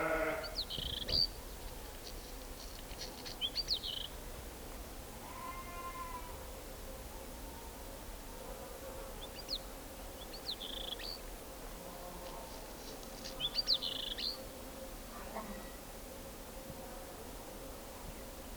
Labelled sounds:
Black Redstart (Phoenicurus ochruros)
- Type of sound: song
- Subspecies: phoenicuroides
- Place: Haixi, Qinghai, China
- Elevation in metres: 3800
- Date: 2013-06-05 14:30